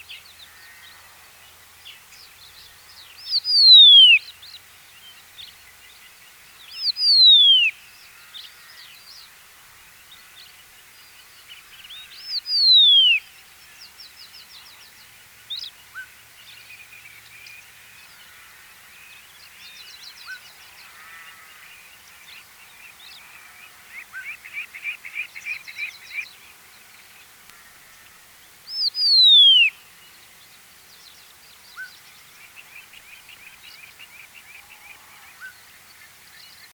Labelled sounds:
Cape Long-billed Lark (Certhilauda curvirostris)
- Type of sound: call